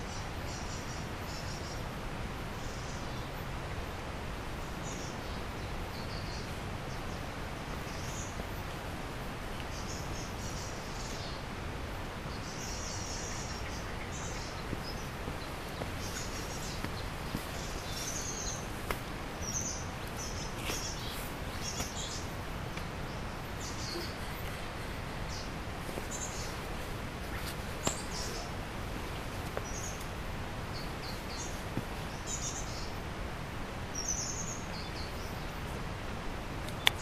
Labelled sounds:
White-bellied Erpornis (Erpornis zantholeuca)
- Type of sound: call